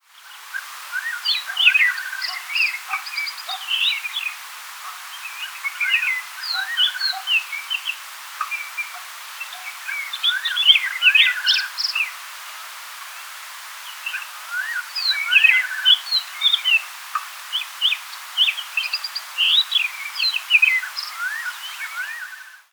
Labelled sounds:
Fiery-necked Nightjar (Caprimulgus pectoralis)
- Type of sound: call
- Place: Klerksdorp, Southern DC, North West, South Africa
- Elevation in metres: 1400
- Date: 2019-08-01 06:00
- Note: Bird calling from some distance away along range of rocky hills